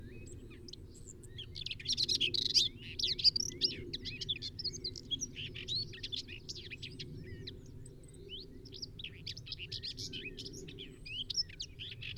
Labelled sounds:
Common Whitethroat (Curruca communis)
- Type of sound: song
- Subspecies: communis
- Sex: male
- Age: adult
- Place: Ryedale District, (near Helperthorpe), North Yorkshire, England, United Kingdom
- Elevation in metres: 80
- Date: 2021-05-08 05:50